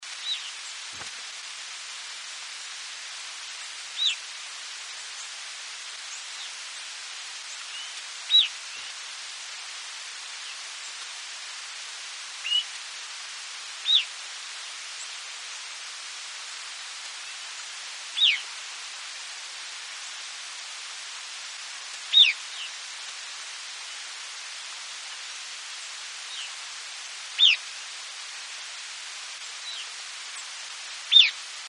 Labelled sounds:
Grey-cheeked Thrush (Catharus minimus)
- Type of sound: call
- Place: Upper Yentna Glacier, Alaska, United States
- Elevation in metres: 1575
- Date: 2012-05-29 04:50
- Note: Habitat was bare ice and rock of the Yentna Glacier. Probably a migrating individual. For other possible migrants, see XC110505, XC120607, XC120620